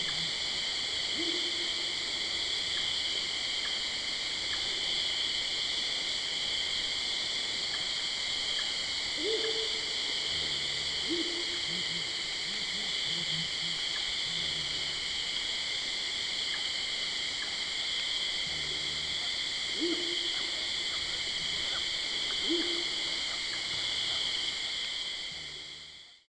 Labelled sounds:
Spotted Wood Owl (Strix seloputo)
- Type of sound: song